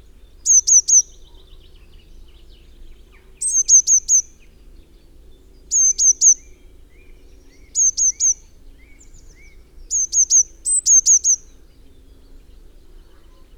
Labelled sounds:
Eurasian Blue Tit (Cyanistes caeruleus)
- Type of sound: call